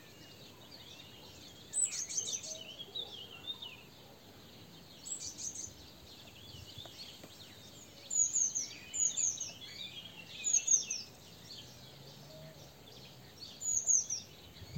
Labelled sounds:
Eurasian Blue Tit (Cyanistes caeruleus)
- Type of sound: call
- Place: Cuenca Alta del Manzanares (near Soto del Real), Madrid, Comunidad de Madrid, Spain
- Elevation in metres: 950
- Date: 2020-05-24 8:39